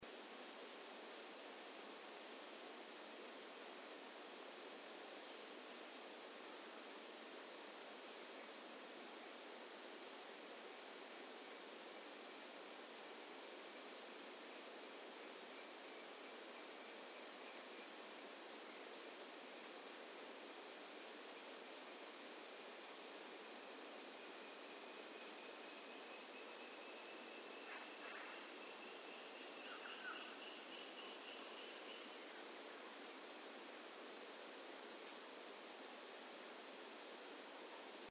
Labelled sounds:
Moluccan Cuckoo (Cacomantis aeruginosus)
- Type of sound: song
- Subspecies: heinrichi
- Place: Bacan, nr Mount Sibela Peak, North Maluku, Indonesia
- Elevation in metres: 1620
- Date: 2014-09-14 08:37
- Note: Identification based on the vocalisation